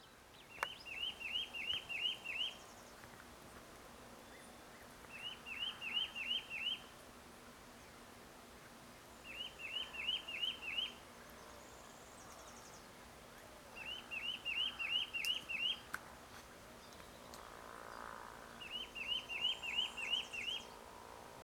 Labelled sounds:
Lemon-chested Greenlet (Hylophilus thoracicus)
- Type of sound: song
- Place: São João da Barra, Rio de Janeiro, Brazil
- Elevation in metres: 0
- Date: 2013-09-26 07:30
- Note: Specimen viewed on a typical sandbank vegetation (restinga)